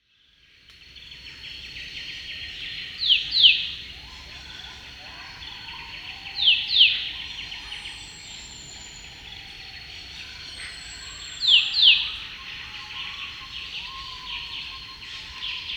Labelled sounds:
Buff-breasted Babbler (Pellorneum tickelli)
- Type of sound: call
- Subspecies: fulvum
- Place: Phu Khieo Wildlife Sanctuary, Thailand
- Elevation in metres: 850
- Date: 2017-12-06 07:00